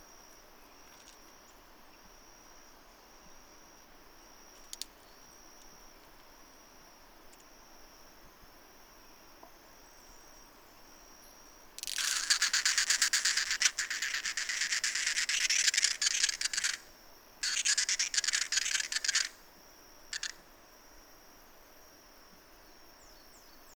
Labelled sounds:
White-headed Wren (Campylorhynchus albobrunneus)
- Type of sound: song